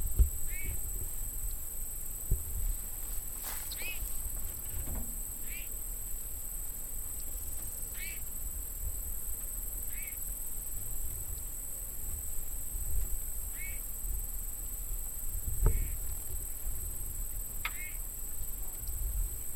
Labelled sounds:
Sharp-tailed Grass Tyrant (Culicivora caudacuta)
- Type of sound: song